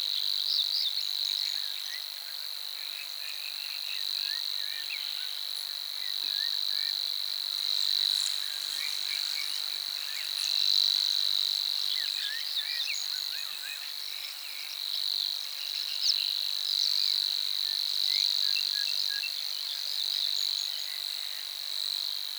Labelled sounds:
Savi's Warbler (Locustella luscinioides)
- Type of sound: song